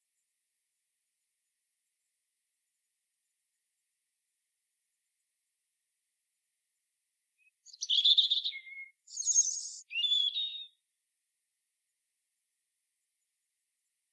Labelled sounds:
European Robin (Erithacus rubecula)
- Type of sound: song